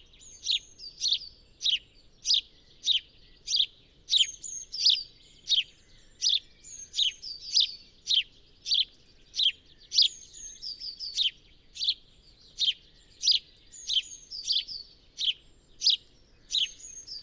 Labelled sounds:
House Sparrow (Passer domesticus)
- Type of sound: call